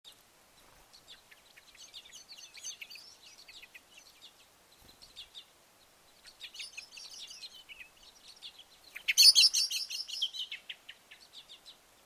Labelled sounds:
Common Blackbird (Turdus merula)
- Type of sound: flight call
- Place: refugio de la serpiente, estepa, Sevilla, Andalucía, Spain
- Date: 2015-12-21